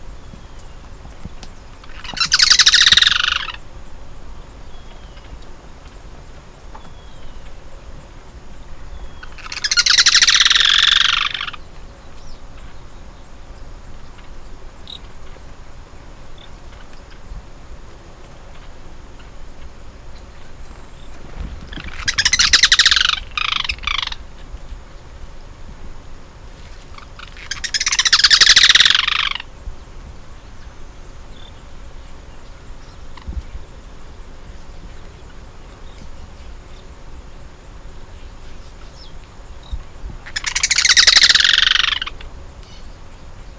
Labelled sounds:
Yellow-chinned Spinetail (Certhiaxis cinnamomeus)
- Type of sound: song
- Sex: female, male
- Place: São Sebastião do Uatumã, Amazonas, Brazil
- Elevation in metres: 10
- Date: 2016-07-06 16:00